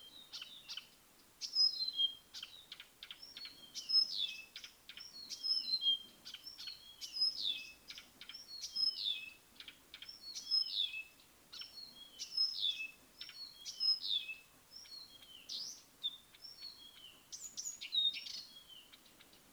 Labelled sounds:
Blyth's Reed Warbler (Acrocephalus dumetorum)
- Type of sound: song